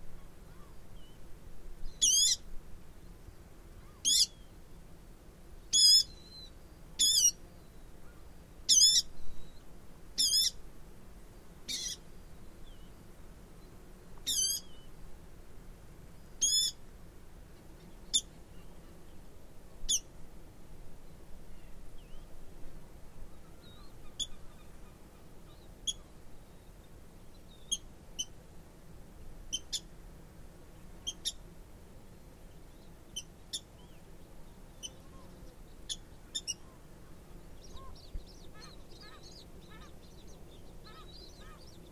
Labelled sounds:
Water Rail (Rallus aquaticus)
- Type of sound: call